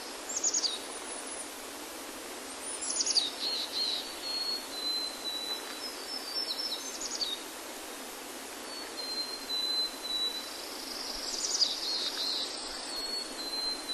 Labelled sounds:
Mountain Chickadee (Poecile gambeli)